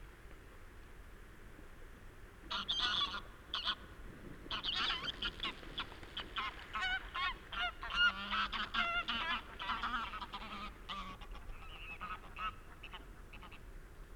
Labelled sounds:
Greylag Goose (Anser anser)
- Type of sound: call, flight call
- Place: Dervaig, Argyll and Bute, United Kingdom
- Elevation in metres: 0
- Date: 2015-05-16 21:47
- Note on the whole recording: Greylag goose calls ... not filtered ... parabolic